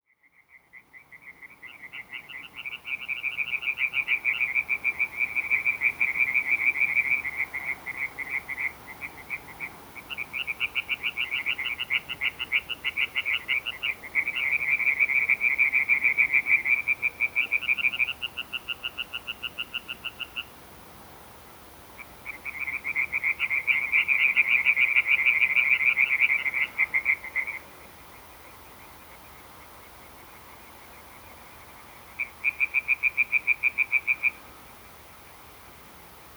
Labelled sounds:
Common Tree Frog (Hyla arborea)
- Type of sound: advertisement call, territorial call
- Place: Cadzand, Sluis, Zeeland, Netherlands
- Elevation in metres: 0
- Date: 2018-05-11 22:34